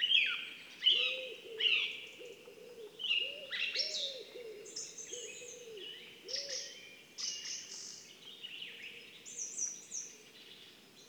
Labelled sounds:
Song Thrush (Turdus philomelos)
- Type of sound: song